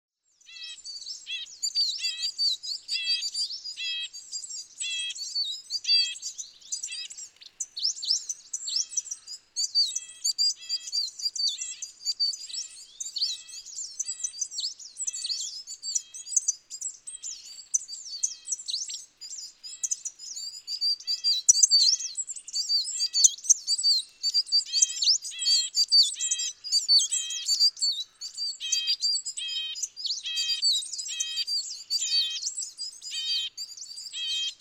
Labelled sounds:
Rufous-naped Tit (Periparus rufonuchalis)
- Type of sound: call
- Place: Yusmarg, Jammu and Kashmir, India
- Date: 2019-06-26 6:05